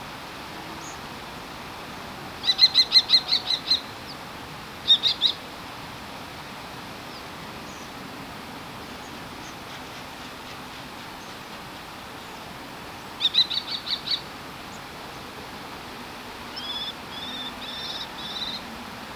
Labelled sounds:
Common Kestrel (Falco tinnunculus)
- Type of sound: call